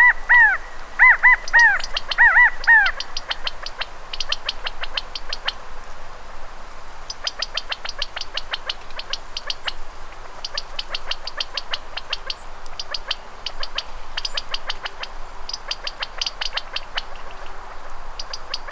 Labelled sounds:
California Quail (Callipepla californica)